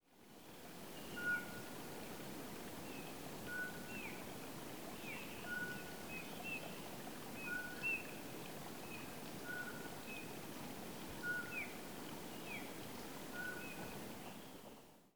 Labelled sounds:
Eurasian Pygmy Owl (Glaucidium passerinum)
- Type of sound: song
- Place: Nenzing (near Frastanz), Feldkirch District, Vorarlberg, Austria
- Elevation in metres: 1000
- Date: 2022-03-20 15:00